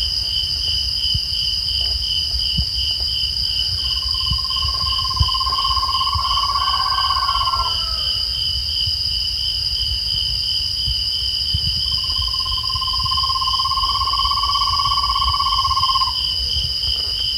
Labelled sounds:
Buff-fronted Owl (Aegolius harrisii)
- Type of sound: song